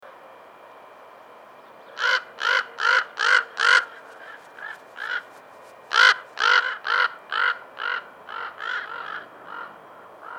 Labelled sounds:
Northern Raven (Corvus corax)
- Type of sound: call
- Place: near Indio, Riverside County, California, United States
- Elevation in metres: 0
- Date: 2015-05-13 05:00